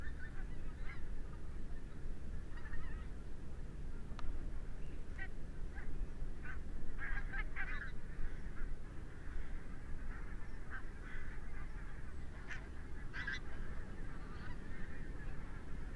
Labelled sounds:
Pink-footed Goose (Anser brachyrhynchus)
- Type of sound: call, flight call
- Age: adult
- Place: Ruthwell, Dumfries and Galloway, Scotland, United Kingdom
- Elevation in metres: 10
- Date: 2022-02-03 07:47
- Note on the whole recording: Pink-footed geese call ... dpa 4060s in parabolic to MixPre3 ... not edited ... background noise